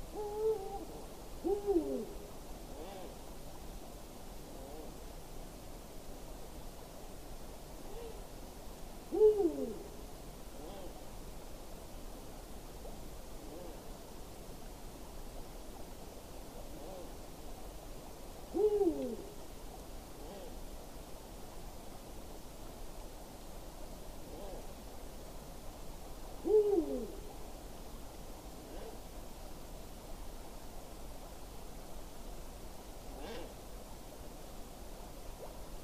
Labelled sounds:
Eurasian Eagle-Owl (Bubo bubo)